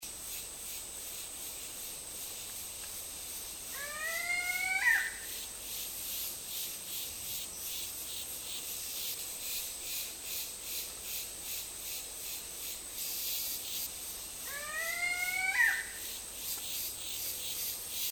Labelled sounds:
Grey-headed Kite (Leptodon cayanensis)
- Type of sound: call
- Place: Bosque Ripario Rio Bodoquero - Vd San Jorge; Morelia, Caquetá, Colombia
- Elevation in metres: 240
- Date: 2021-11-21 11:00